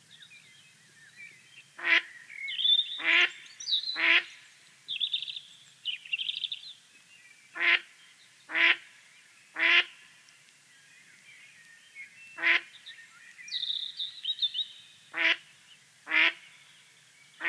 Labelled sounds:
Mallard (Anas platyrhynchos)
- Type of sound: call